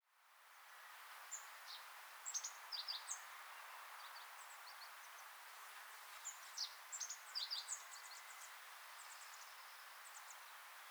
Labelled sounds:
Rock Bunting (Emberiza cia)
- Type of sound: subsong
- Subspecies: par
- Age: adult
- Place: Manem, Шугнанский район, Горно-Бадахшанская автономная область, Tajikistan
- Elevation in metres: 2400
- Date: 2022-06-17 08:30